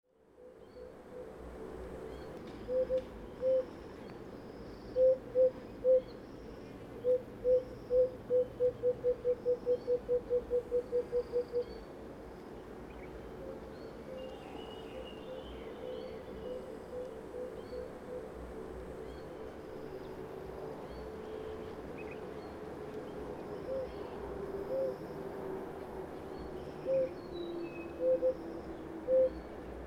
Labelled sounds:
Blue-spotted Wood Dove (Turtur afer)
- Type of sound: song
- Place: Shai Hills RR, Ghana
- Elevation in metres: 50
- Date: 2017-11-03 09:08